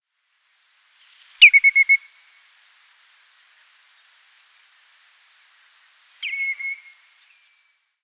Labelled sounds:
Common Redshank (Tringa totanus)
- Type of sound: flight call
- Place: Järpen, Åre Municipality, Jämtlands län, Sweden
- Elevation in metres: 320
- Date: 2015-05-17 13:00